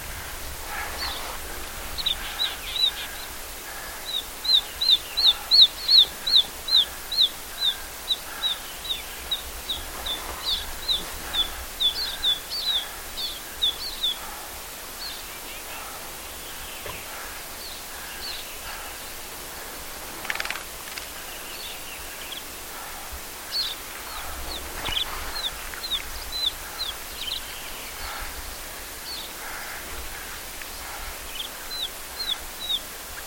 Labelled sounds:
Alpine Accentor (Prunella collaris)
- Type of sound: call